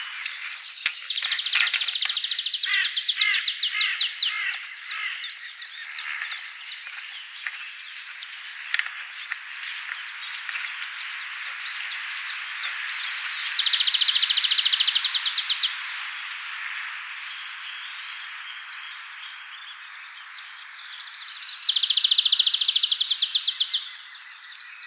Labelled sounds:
Tree Pipit (Anthus trivialis)
- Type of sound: song